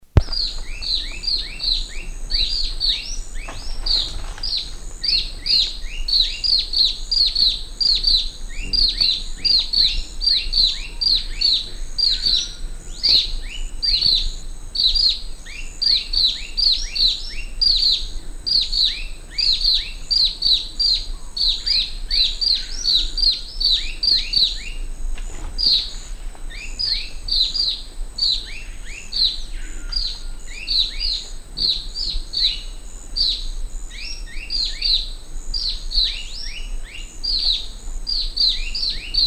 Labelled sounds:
Black-throated Antbird (Myrmophylax atrothorax)
- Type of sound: call
- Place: São Gabriel da Cachoeira, Amazonas, Brazil
- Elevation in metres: 70
- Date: 1998-12-19 17:13
- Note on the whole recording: Beside road Cucuí - edge of terra firme forest